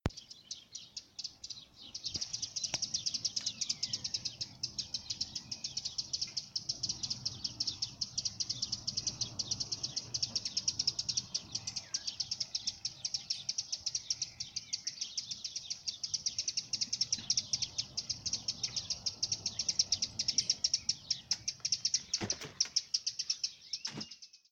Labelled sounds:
Eurasian Blackcap (Sylvia atricapilla)
- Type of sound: alarm call
- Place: Cuenca Alta del Manzanares (near Soto del Real), Madrid, Comunidad de Madrid, Spain
- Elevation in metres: 950
- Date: 2020-05-01 17:34
- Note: Tengo dudas de la especie Grabado en urbanización de baja densidad de población con abundante arbolado